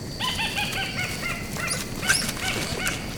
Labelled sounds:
Spot-tailed Sparrowhawk (Accipiter trinotatus)
- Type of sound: call
- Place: Tangkoko Nature Reserve, Sulawesi, Indonesia
- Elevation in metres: 650
- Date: 2010-10-30 07:00
- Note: There are macaque vocalisations in the background, sorry about that but I was recording the macaques!